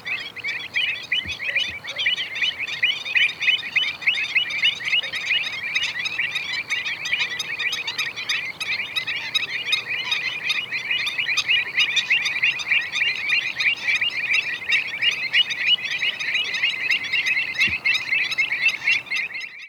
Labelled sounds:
Pied Avocet (Recurvirostra avosetta)
- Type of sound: flight call